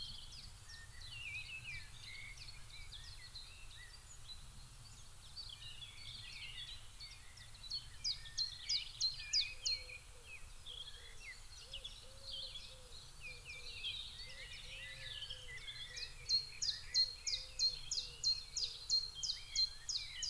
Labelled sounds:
Common Chiffchaff (Phylloscopus collybita)
- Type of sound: song